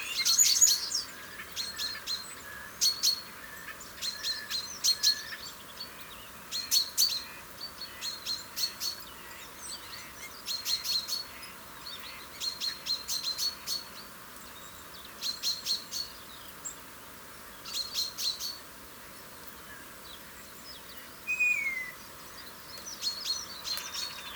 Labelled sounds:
Common Chaffinch (Fringilla coelebs)